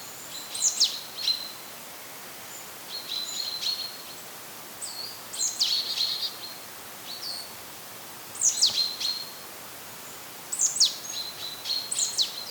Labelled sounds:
Marsh Tit (Poecile palustris)